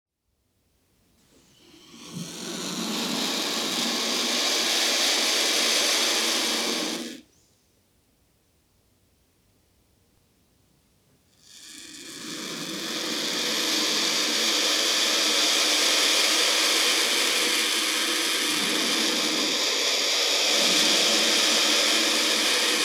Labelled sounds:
Turkey Vulture (Cathartes aura)
- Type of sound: call
- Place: near Trumansburg, Tompkins County, New York, United States
- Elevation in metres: 260
- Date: 2017-07-28 17:30
- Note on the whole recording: Calls from a pair of older chicks at a nest in an old barn, calling in alarm at our presence. While calling they were on the ground and backed into the stall where their nest was, but they were not spreading their wings or performing any sort of threat display. The knocking sounds at 1:32 are as one of them jumped on something on the floor of the stall. The barn was very dark, and it was difficult to see many details on the birds; in a flashlight we were able to see that they were mostly feathered on the upperparts but downy on the underparts, and at least 3/4 the size of an adult